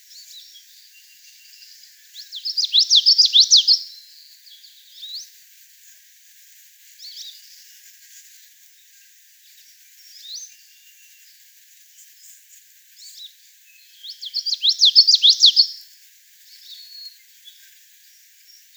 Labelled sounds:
Common Yellowthroat (Geothlypis trichas)
- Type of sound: song
- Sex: male
- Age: adult
- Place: Johnson Log Pond, Coquille, Coos County, Oregon, United States
- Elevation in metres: 10
- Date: 2021-04-29 11:32